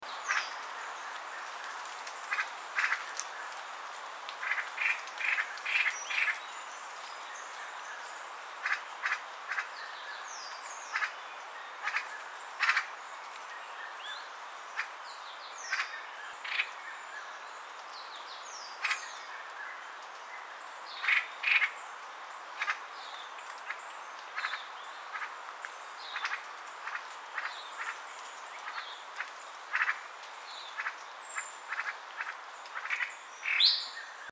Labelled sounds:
Terrestrial Brownbul (Phyllastrephus terrestris)
- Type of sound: call
- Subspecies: terrestris
- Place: Rugbos picnic site, Kou-Kamma, Western District, Eastern Cape, South Africa
- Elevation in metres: 240
- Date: 2019-11-15 08:21